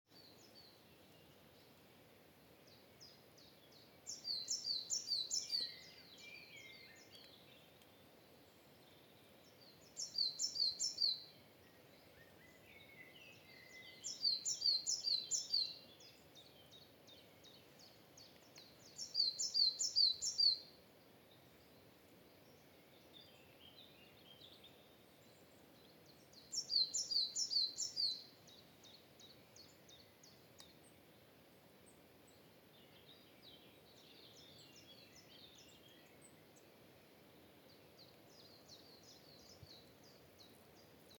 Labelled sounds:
Coal Tit (Periparus ater)
- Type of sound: duet, song
- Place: Longobucco, Province of Cosenza, Calabria, Italy
- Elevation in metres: 1400
- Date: 2023-05-24 13:35